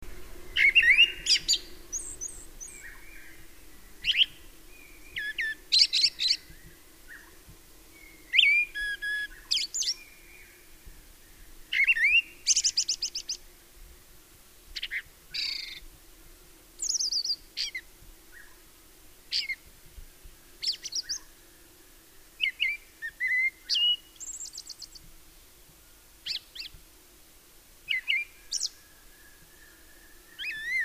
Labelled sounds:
Black-breasted Thrush (Turdus dissimilis)
- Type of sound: song
- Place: Khonoma Village, Nagaland, India
- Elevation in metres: 1600
- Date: 2006-03-10